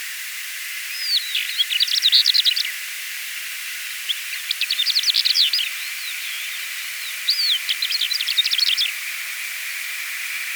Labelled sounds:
Greater Short-toed Lark (Calandrella brachydactyla)
- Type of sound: song
- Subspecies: brachydactyla
- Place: Alvor, Portimão, Faro, Portugal
- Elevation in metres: 0
- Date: 2019-06-28 08:00